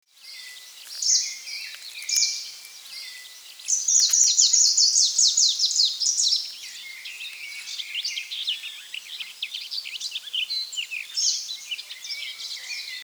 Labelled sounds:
Greenish Warbler (Phylloscopus trochiloides)
- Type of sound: call, song
- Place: Hel, pucki, pomorskie, Poland
- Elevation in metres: 10
- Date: 2018-06-02 07:00
- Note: same as XC420091